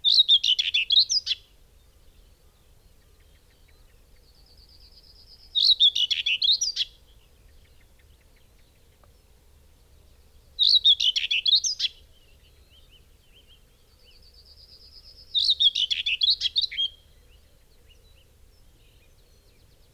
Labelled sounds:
Common Whitethroat (Curruca communis)